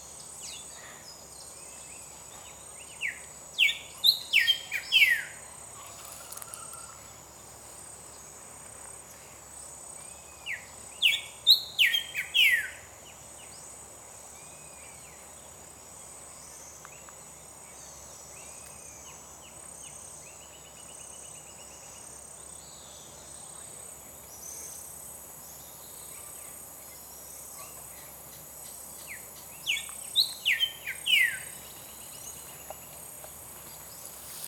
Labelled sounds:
Olivaceous Saltator (Saltator olivascens)
- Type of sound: song